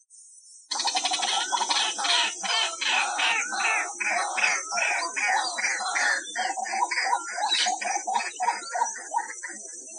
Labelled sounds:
White-breasted Waterhen (Amaurornis phoenicurus)
- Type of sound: call
- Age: adult
- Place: Kurul, Alibag Taluka, Raigad District, Maharashtra, India
- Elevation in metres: 10
- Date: 2020-04-21 07:05